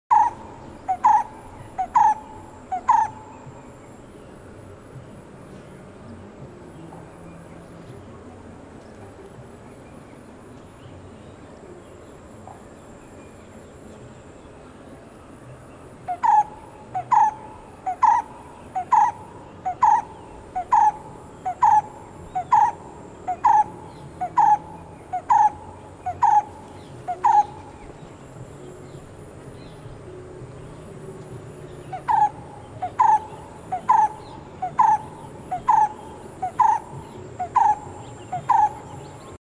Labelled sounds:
Brown-headed Barbet (Psilopogon zeylanicus)
- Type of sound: call, song
- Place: Dehradun, Dehradun, Uttarakhand, India
- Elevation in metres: 600
- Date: 2019-04-13 16:00